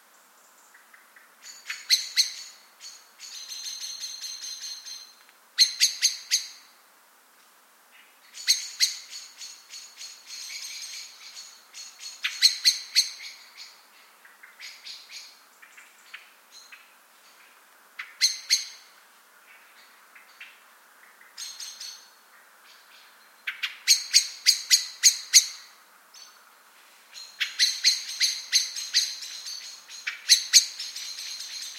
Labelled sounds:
Common Blackbird (Turdus merula)
- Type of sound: call